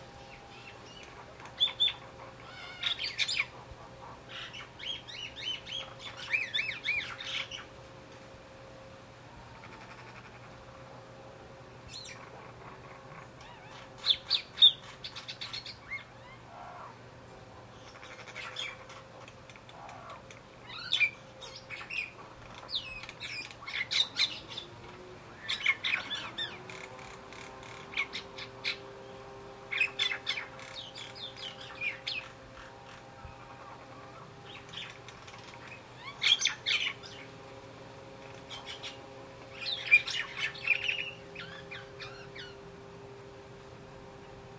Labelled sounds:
Common Myna (Acridotheres tristis)
- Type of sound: call, song
- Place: Kaneohe, Honolulu County, Hawaii, United States
- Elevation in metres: 30
- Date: 2014-12-26 08:00